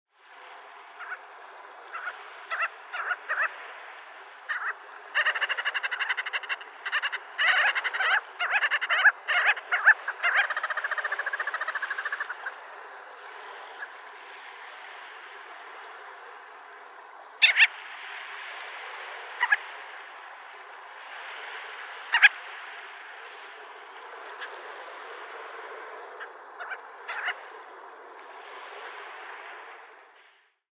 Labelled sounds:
Gull-billed Tern (Gelochelidon nilotica)
- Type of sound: flight call
- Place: Schrimpf Road, by Salton Sea, Calipatria, California, United States
- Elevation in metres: -70
- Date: 2013-04-19 12:43